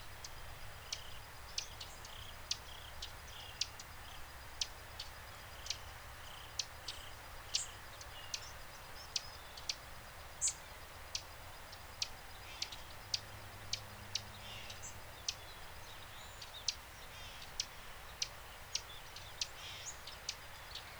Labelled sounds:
Lincoln's Sparrow (Melospiza lincolnii)
- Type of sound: alarm call
- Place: Upper Moreland Township (near Bryn Athyn), Montgomery County, Pennsylvania, United States
- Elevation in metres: 80
- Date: 2021-09-30 07:27